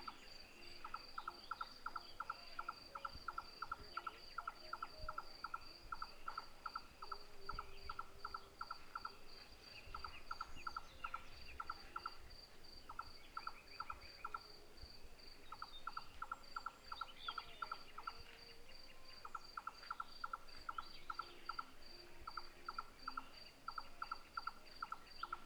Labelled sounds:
Red-necked Nightjar (Caprimulgus ruficollis)
- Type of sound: song